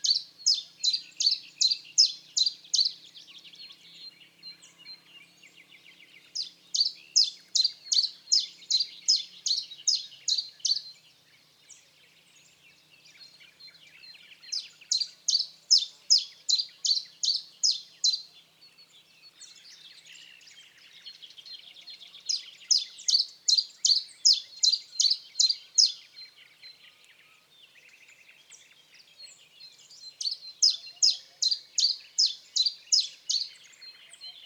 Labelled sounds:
Common Chiffchaff (Phylloscopus collybita)
- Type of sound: song